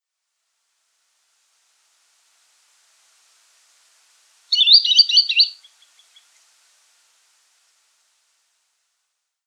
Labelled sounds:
Green Sandpiper (Tringa ochropus)
- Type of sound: flight call
- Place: Arnhem, Arnhem, Gelderland, Netherlands
- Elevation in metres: 10
- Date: 2019-07-17 03:46